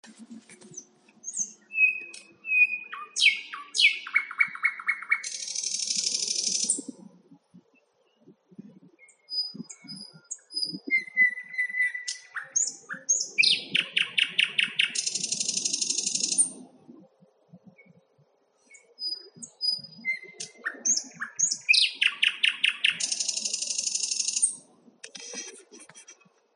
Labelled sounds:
Thrush Nightingale (Luscinia luscinia)
- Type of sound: song
- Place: Žvėrynas eldership (near Vilnius), Vilniaus miesto savivaldybė, Vilniaus apskritis, Lithuania
- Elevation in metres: 90
- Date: 2020-05-21 00:30